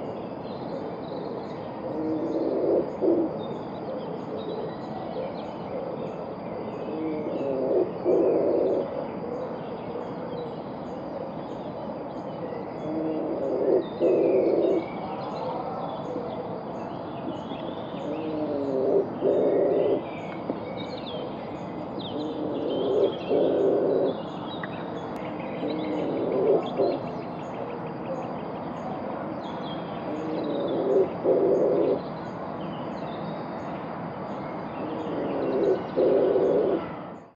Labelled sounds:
Common Wood Pigeon (Columba palumbus)